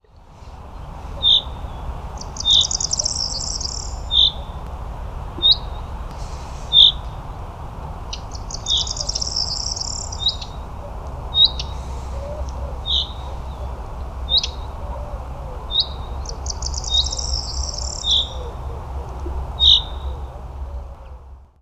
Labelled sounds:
Common Chaffinch (Fringilla coelebs)
- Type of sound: call
- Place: Castrovillari, Province of Cosenza, Calabria, Italy
- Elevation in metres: 480
- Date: 2022-05-04 17:36